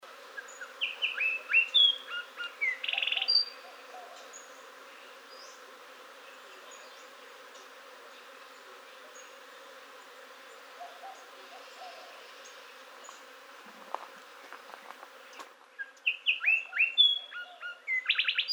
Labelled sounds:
Sinaloa Wren (Thryophilus sinaloa)
- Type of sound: song
- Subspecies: cinereus
- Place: Arroyo La Aduana, Álamos, Sonora, Mexico
- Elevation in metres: 500
- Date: 2016-03-25 07:21
- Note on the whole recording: Individual No 1 recorded on this date